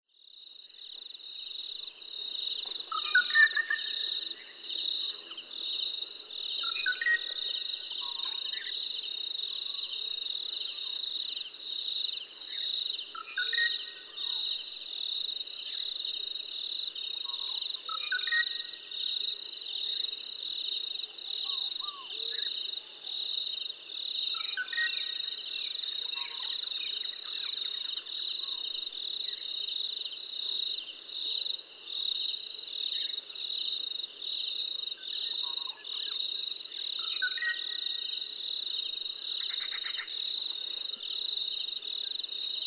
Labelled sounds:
Rufous Treepie (Dendrocitta vagabunda)
- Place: gir national park, India
- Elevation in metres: 260
- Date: 2007-03-05 06:45